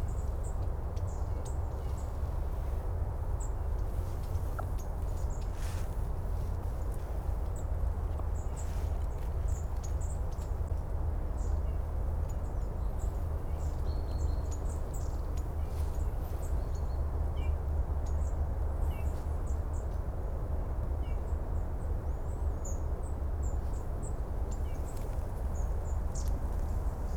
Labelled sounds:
Long-tailed Tit (Aegithalos caudatus)
- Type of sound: call